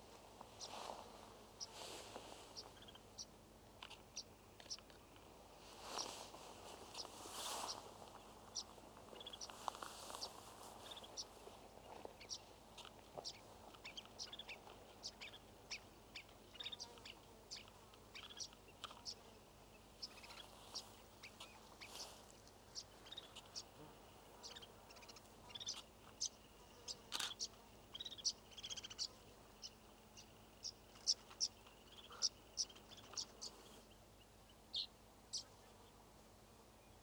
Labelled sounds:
Snow Bunting (Plectrophenax nivalis)